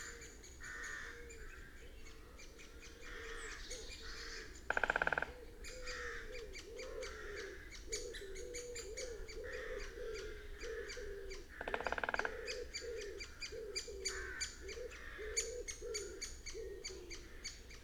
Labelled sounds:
Great Spotted Woodpecker (Dendrocopos major)